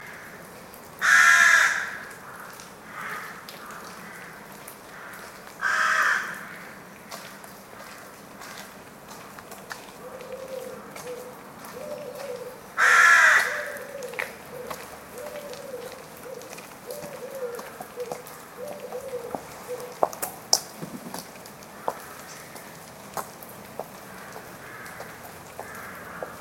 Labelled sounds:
Rook (Corvus frugilegus)
- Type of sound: call
- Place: Poitiers, Vienne, Poitou-Charentes, France
- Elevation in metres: 110
- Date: 2010-05-10 08:30
- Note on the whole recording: Recorded in a little park in the center of Poitiers